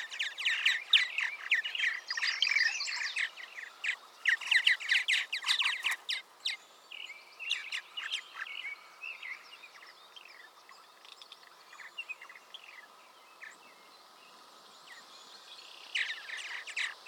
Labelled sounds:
Purple Martin (Progne subis)